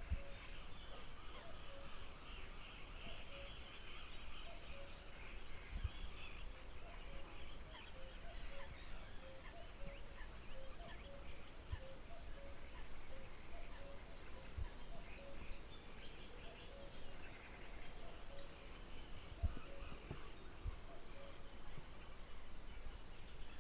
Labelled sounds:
Common Cuckoo (Cuculus canorus)
- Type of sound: song